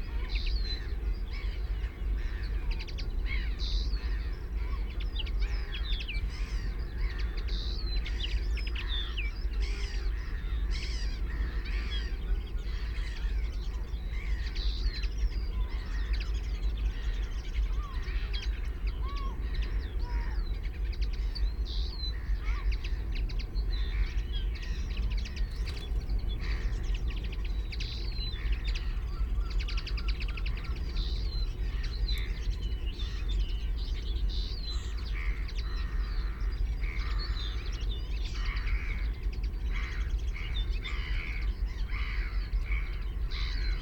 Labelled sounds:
Common Linnet (Linaria cannabina)